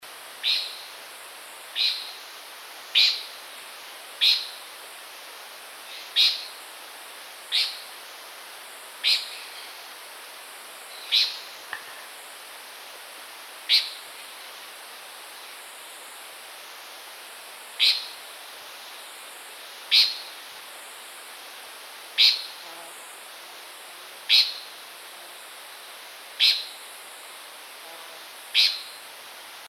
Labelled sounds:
Pale-browed Treehunter (Cichlocolaptes leucophrus)
- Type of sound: call
- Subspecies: holti
- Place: Estação Ecológica de Bananal, Bananal, São Paulo, Brazil
- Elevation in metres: 1300
- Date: 1995-03-19 16:40